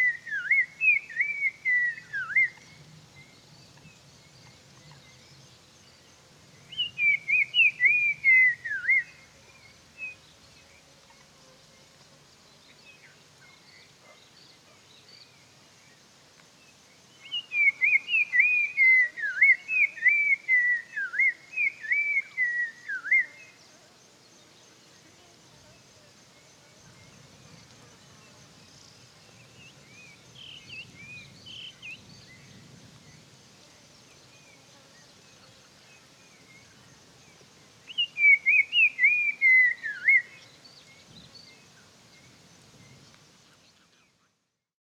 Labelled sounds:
Black-crowned Tchagra (Tchagra senegalus)
- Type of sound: song